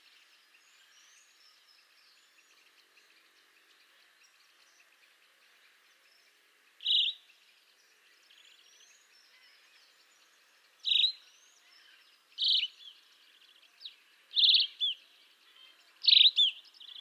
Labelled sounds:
Chivi Vireo (Vireo chivi)
- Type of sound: song